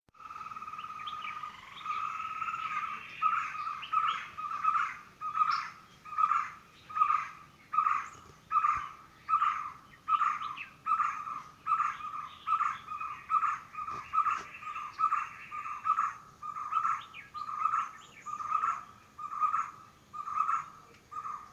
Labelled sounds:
White-cheeked Barbet (Psilopogon viridis)
- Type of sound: call, song
- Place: Bardez (near Penha de França), North Goa, Goa, India
- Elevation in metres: 40
- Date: 2017-12-17 16:18